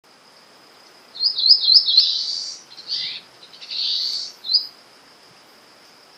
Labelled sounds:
Rufous-crowned Greenlet (Hylophilus poicilotis)
- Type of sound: song
- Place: São Francisco de Paula, FLONA, Rio Grande do Sul, Brazil
- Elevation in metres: 900
- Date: 2018-03-05 15:30